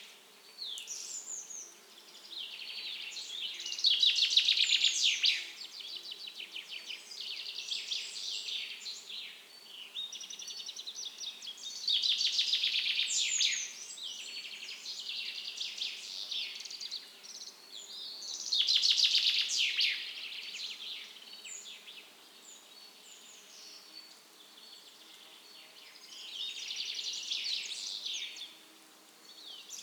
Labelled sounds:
Common Chaffinch (Fringilla coelebs)
- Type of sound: song